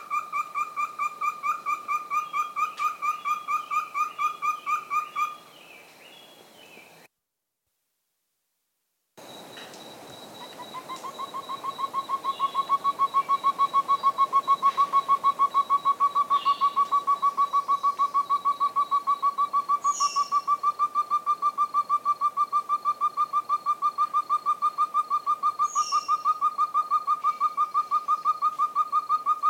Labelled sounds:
Schwartz's Antthrush (Chamaeza turdina)
- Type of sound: song